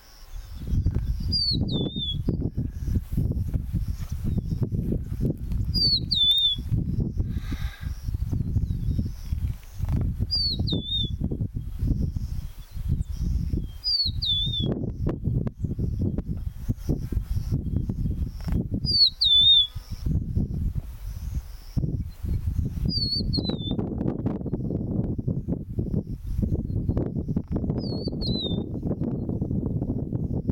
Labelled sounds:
Rufous-naped Lark (Mirafra africana)